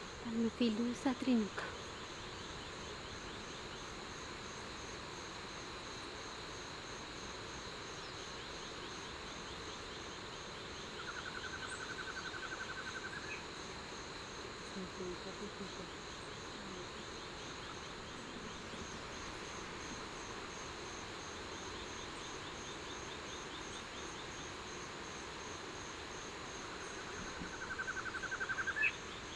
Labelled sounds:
Black-crowned Antshrike (Thamnophilus atrinucha)
- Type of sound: song